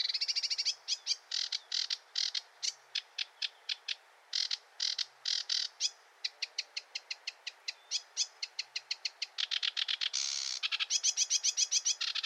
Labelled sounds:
Sedge Warbler (Acrocephalus schoenobaenus)
- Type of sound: song